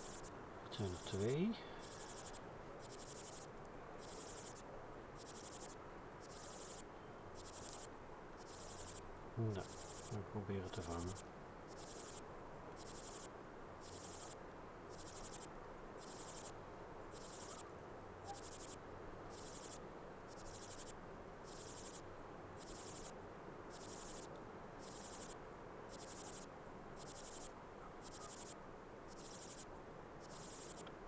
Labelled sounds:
Platycleis intermedia
- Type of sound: calling song